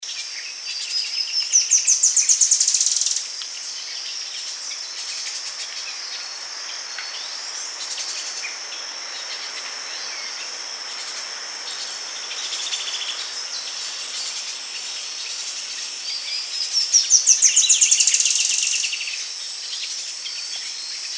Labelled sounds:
Ash-winged Antwren (Euchrepomis spodioptila)
- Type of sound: song
- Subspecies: spodioptila
- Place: Reserva Biologica da Campina, north of Manaus, Brazil
- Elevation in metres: 70
- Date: 2006-02-05 09:00